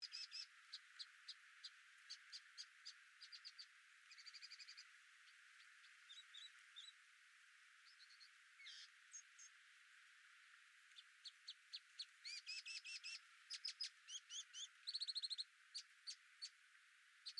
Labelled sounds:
Cuban Gnatcatcher (Polioptila lembeyei)
- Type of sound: call, song
- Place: Cayo Paredon Grande, Ciego de Avila, Cuba
- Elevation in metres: 0
- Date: 2014-12-23 09:30
- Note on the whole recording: Recorded near lighthouse on Cayo Paredon Grande, in mangroves and similar species growing on sand and rock. Single bird seen calling and singing for prolonged period perched out in open on bare sticks, though fairly low to ground due to wind. Recording filtered to remove very high and low frequency background noise (primarily sea and wind noise)